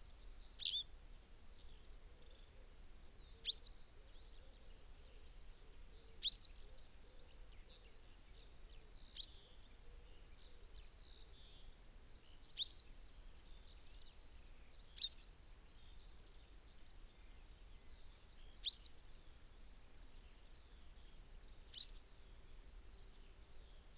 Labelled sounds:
Western Yellow Wagtail (Motacilla flava)